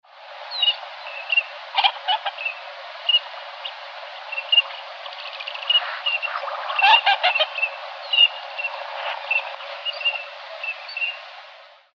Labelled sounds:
Yellow-billed Teal (Anas flavirostris)
- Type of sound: call
- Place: Saladillo, Buenos Aires, Argentina